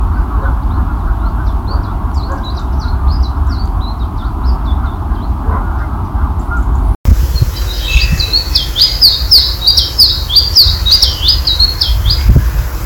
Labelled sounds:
Common Chiffchaff (Phylloscopus collybita)
- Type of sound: song, subsong
- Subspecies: tristis
- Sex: male
- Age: adult
- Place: Great Britain (near Leeds), West Yorkshire, England, United Kingdom
- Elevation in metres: 40
- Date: 2021-11-24 09:30
- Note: This recording was made on my samsung Galaxy 10+ at Rodley NR West Yorkshire near Leeds, UK. I never heard or observed the bird after this initial song. I am confident this is a Siberian Chiffchaff. Also I have added a typical Tristis song recording from XC which is after my recording